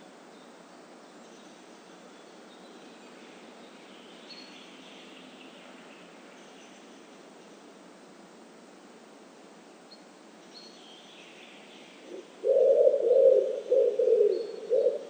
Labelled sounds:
Common Wood Pigeon (Columba palumbus)
- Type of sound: song